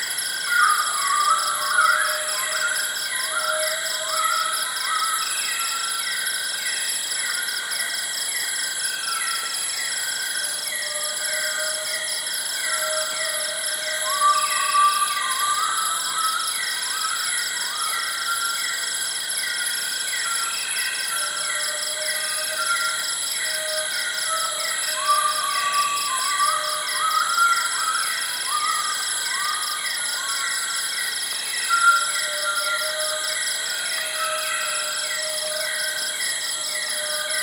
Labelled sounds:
Oriental Bay Owl (Phodilus badius)
- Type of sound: song